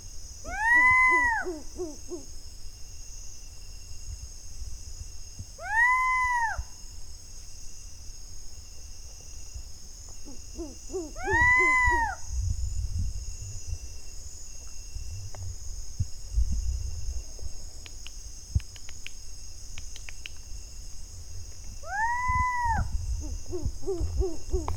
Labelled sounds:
Mottled Owl (Strix virgata)
- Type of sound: song